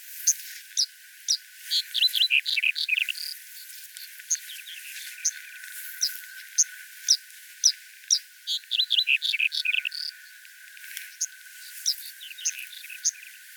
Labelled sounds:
Red-headed Bunting (Emberiza bruniceps)
- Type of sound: song